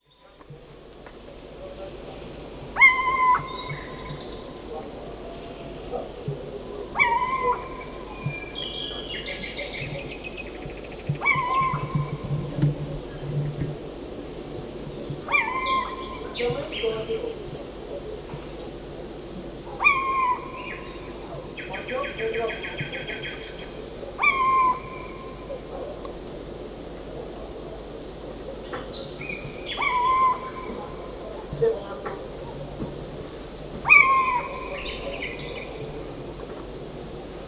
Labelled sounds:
Little Owl (Athene noctua)
- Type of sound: call
- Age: adult
- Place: Palazzolo sull'Oglio, Provincia di Brescia, Lombardia, Italy
- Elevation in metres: 180
- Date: 2020-04-26 22:41